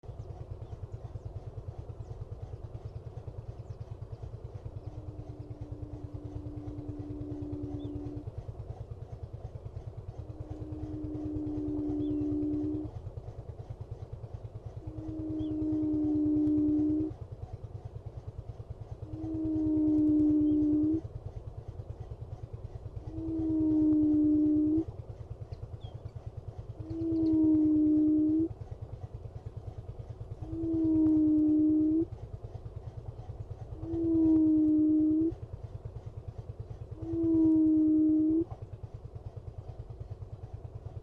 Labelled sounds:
Common Buttonquail (Turnix sylvaticus)
- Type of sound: song
- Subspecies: sylvaticus
- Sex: female
- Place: sidi moussa-oualidia, el jadida, marruecos, Morocco
- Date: 2017-06-21
- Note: Sesión de canto 21 de la que vendremos a llamar hembra primera. En la parcela donde grabé el día 21 de junio se dio la atípica circunstancia de que había dos hembras de torillo cantando a la vez pues sus territorios eran anexos el uno al otro. Ignoro si cuando las poblaciones de esta especie estaban sanas esa situación era o no más frecuente, pero a día de hoy no lo es en absoluto. Coloqué dos grabadoras intentando que cada uno de los aparatos coincidieran cerca del cantadero de cada uno de los ejemplares. La hembra primera se mostraba mucho más activa cantando que la segunda y su voz era más ronca con llamadas más prolongadas. En alguna ocasión se escucha a la otra hembra respondiendo en la lejanía. Por desgracia hay motores de gasolina cercanos que los lugareños utilizan para accionar bombas de agua con las que regar sus parcelas de cultivo, pero el audio tiene el suficiente interés ornitológico como para subirlo a la web aun con un fuerte filtraje el cual, por otra parte, no parece afectar al canto demasiado debido a su concreto rango de frecuencia sonora. El torillo andaluz tiene una interesante inversión en los papeles sexuales poco frecuente en las aves, ya que la hembra, que es más colorida y casi un tercio mayor que el macho, canta y defiende el territorio mientras que él es quien incuba y cuida de los polluelos